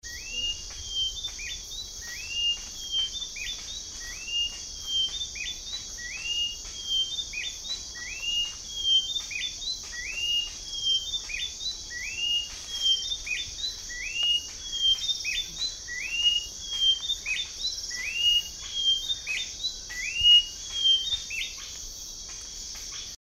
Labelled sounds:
White-headed Robin-Chat (Cossypha heinrichi)
- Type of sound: song
- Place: Kinjila, Angola
- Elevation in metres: 1100
- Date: 2019-10-04 11:30